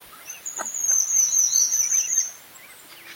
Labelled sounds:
Montane Woodcreeper (Lepidocolaptes lacrymiger)
- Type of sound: song
- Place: Apa-Apa, La Paz, BO, Bolivia
- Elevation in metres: 1900
- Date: 2015-09-10 08:30